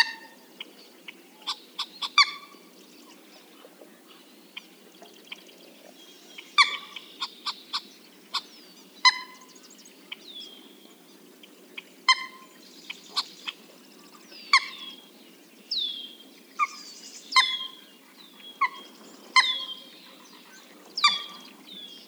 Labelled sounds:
Common Gallinule (Gallinula galeata)